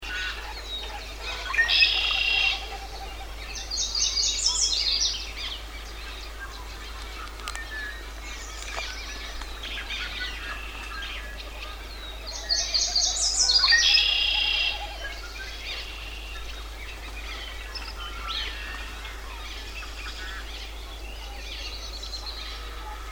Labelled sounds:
Red-winged Blackbird (Agelaius phoeniceus)
- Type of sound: song
- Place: 3 km south of Fishing Lake, SK, Canada
- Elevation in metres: 3
- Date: 2013-06-11 21:11